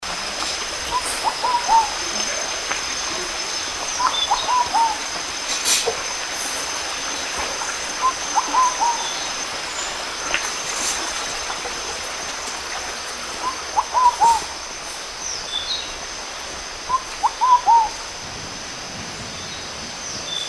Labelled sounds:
Ruddy Pigeon (Patagioenas subvinacea)
- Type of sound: song
- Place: Centro Biologico Las Quebradas, Costa Rica
- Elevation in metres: 800
- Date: 2012-07-07
- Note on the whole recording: 'What's the matter' or 'watch the foul pole' I've heard this sound translated as